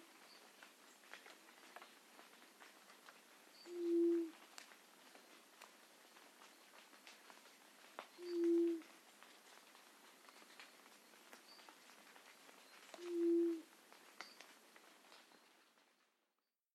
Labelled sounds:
White-throated Quail-Dove (Zentrygon frenata)
- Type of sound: song